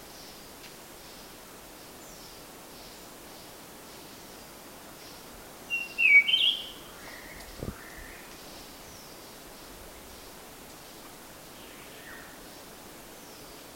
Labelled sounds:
Olive-flanked Ground Robin (Cossypha anomala)
- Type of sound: song